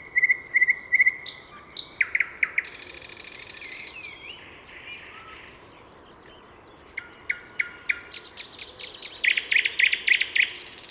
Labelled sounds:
Thrush Nightingale (Luscinia luscinia)
- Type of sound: song